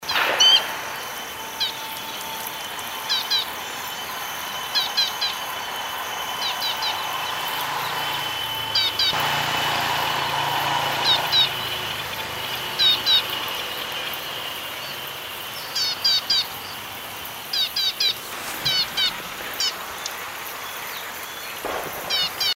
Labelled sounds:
Ashy Prinia (Prinia socialis)
- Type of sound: song
- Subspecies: stewarti
- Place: Sultanpur Bird Sanctuary, India
- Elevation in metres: 220
- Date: 2012-11-02 11:30